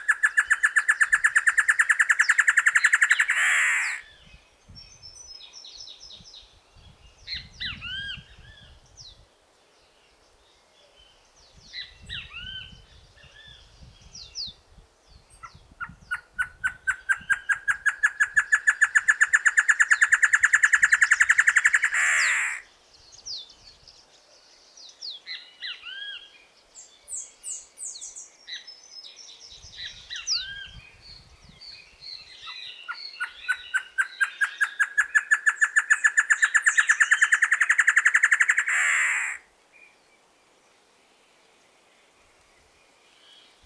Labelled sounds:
Great Antshrike (Taraba major)
- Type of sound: song